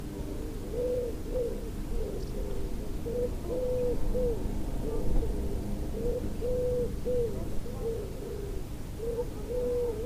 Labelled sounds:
Common Wood Pigeon (Columba palumbus)
- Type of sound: call
- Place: Krautsand, Leuchtturmweg (Mitte) (near Drochtersen), Niedersachsen, Germany
- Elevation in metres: 0
- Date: 2022-08-03 20:31